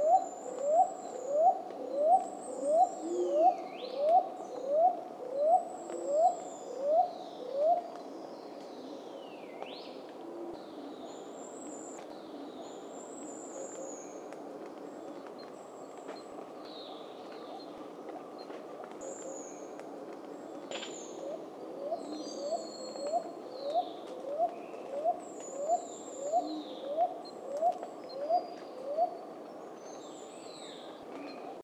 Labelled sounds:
Little Cuckoo-Dove (Macropygia ruficeps)
- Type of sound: song